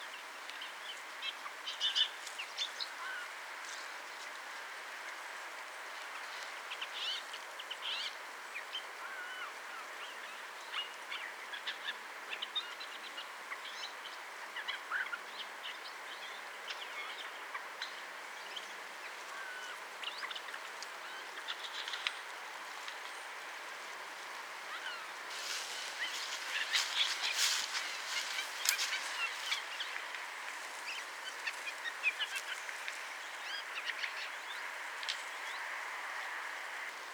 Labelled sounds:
Eurasian Jay (Garrulus glandarius)